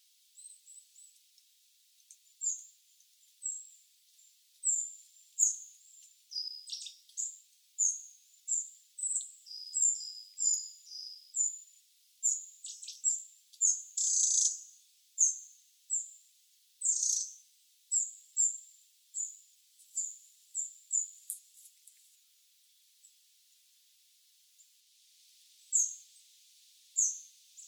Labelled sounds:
Eurasian Wren (Troglodytes troglodytes)
- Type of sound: begging call